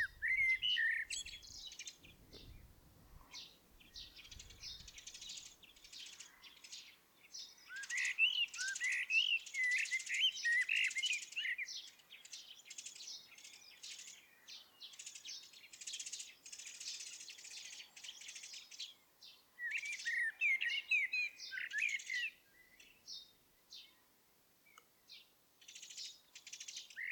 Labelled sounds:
Common Blackbird (Turdus merula)
- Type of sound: song